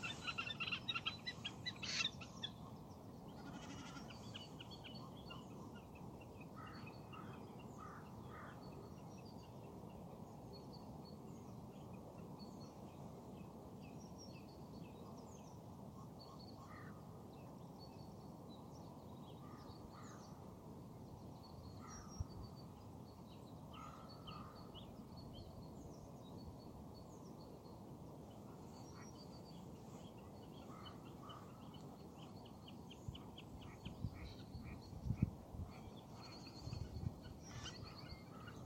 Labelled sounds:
Common Snipe (Gallinago gallinago)
- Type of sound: call